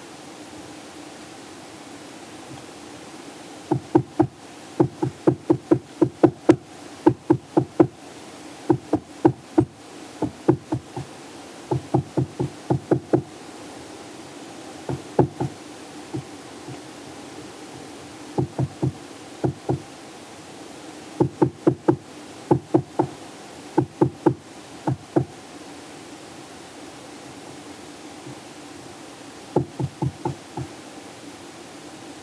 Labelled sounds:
Black Woodpecker (Dryocopus martius)
- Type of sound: drumming